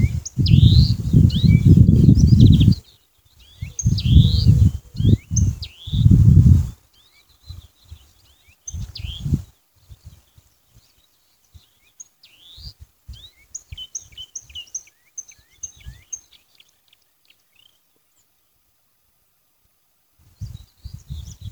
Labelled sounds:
Blyth's Reed Warbler (Acrocephalus dumetorum)
- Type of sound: song